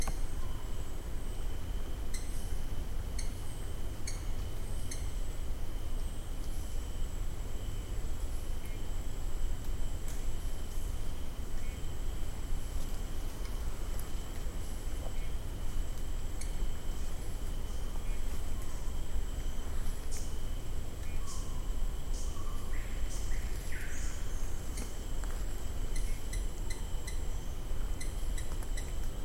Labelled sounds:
Helmeted Pygmy Tyrant (Lophotriccus galeatus)
- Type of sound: call, song
- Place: Barcarena, Barcarena, Pará, Brazil
- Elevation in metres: 40
- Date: 2015-06-15 11:30
- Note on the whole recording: in primary forest